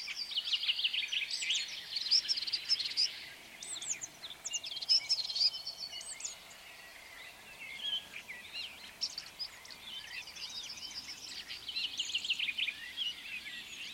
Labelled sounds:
Red-backed Shrike (Lanius collurio)